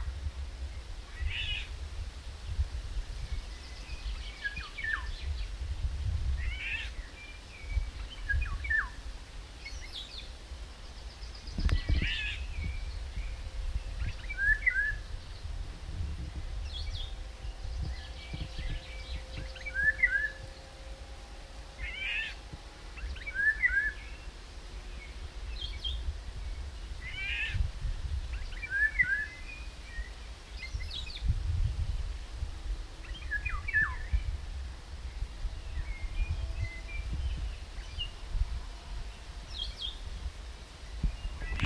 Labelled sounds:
Eurasian Golden Oriole (Oriolus oriolus)
- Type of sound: song